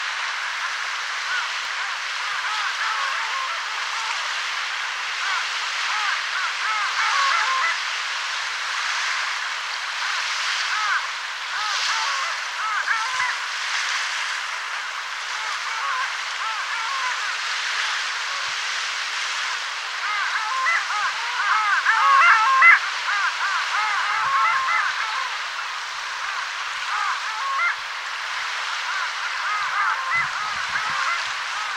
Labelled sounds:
Long-tailed Duck (Clangula hyemalis)
- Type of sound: call
- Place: Bakkejord, Tromsø, Troms, Norway
- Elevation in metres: 0
- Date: 2013-02-12 15:00
- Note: Birds at sea